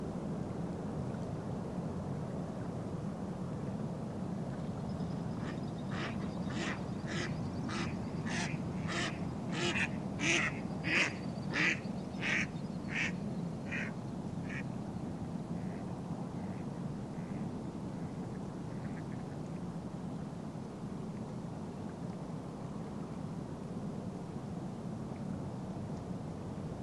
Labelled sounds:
Mallard (Anas platyrhynchos)
- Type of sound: nocturnal flight call
- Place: Derrynafinnia, County Cork, Ireland
- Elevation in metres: 0
- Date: 2022-10-15 00:00